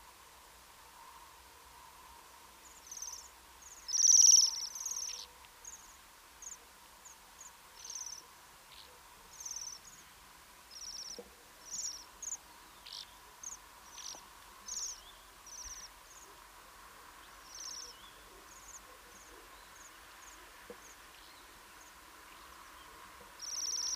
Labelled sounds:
Bohemian Waxwing (Bombycilla garrulus)
- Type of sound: call